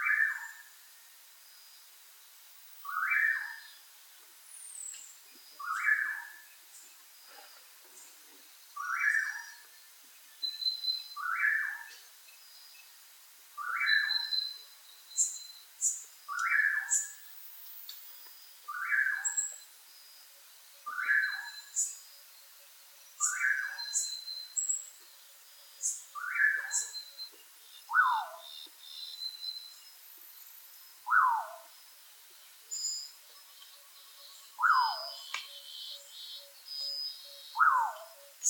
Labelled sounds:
Pauraque (Nyctidromus albicollis)
- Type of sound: song